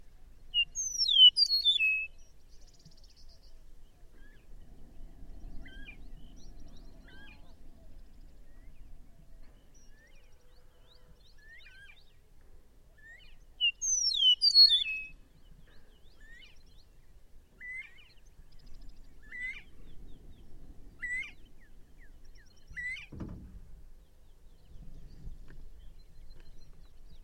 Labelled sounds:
Eastern Meadowlark (Sturnella magna)
- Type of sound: call
- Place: General Bravo, Nuevo León, Mexico
- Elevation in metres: 260
- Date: 2017-05-11 12:00